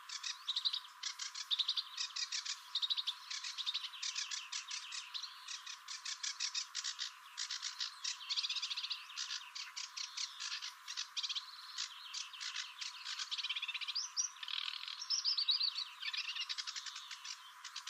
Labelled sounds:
Sedge Warbler (Acrocephalus schoenobaenus)
- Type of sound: song